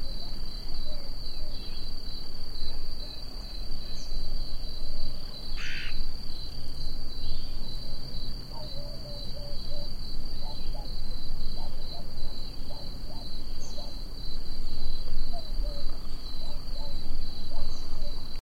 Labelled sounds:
Highland Elaenia (Elaenia obscura)
- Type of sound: call